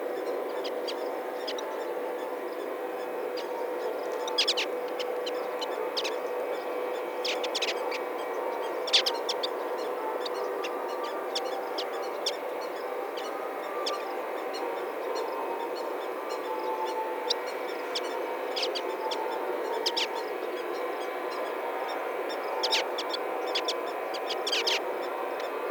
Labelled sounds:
Crimson-rumped Waxbill (Estrilda rhodopyga)
- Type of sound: call